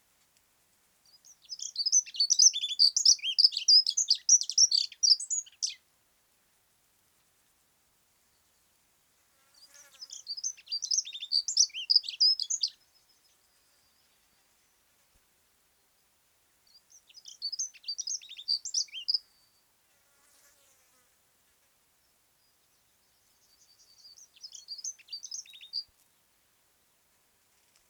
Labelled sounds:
Dunnock (Prunella modularis)
- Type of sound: song
- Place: Saint-Amand-les-Eaux, Nord, Hauts-de-France, France
- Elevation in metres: 20
- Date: 2018-06-23 18:30